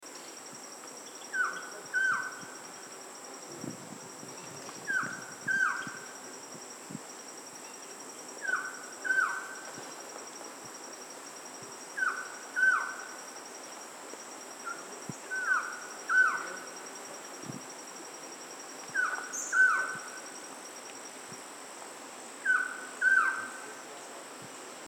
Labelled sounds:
Crested Quetzal (Pharomachrus antisianus)
- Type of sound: song
- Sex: male
- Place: Along trail to Santeni Valley, Ucayali Region, Peru
- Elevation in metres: 1400
- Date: 2013-09-29 14:18
- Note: What a handsome bird, at last! Damn those GH Qs. Highpass 250Hz, volume up